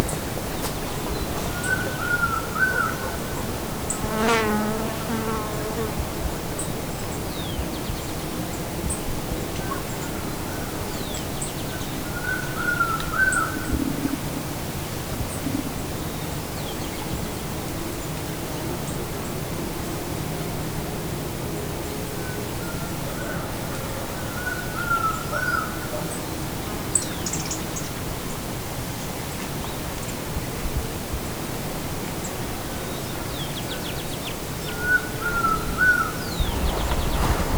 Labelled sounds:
Chestnut-crowned Antpitta (Grallaria ruficapilla)
- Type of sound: song
- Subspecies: interior
- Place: Cresta San Lorenzo, Amazonas, Peru
- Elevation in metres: 3100
- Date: 2022-11-17 07:30